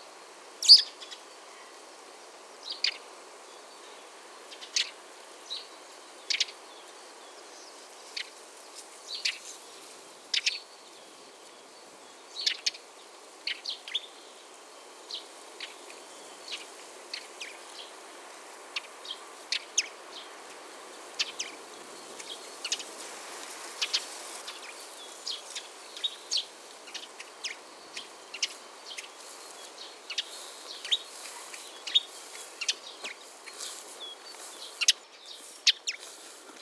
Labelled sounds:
Eurasian Tree Sparrow (Passer montanus)